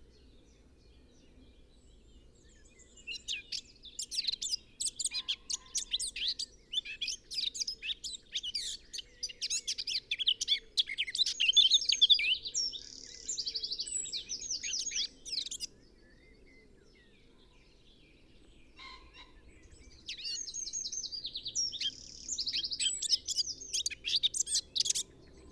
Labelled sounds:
Eurasian Blackcap (Sylvia atricapilla)
- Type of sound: song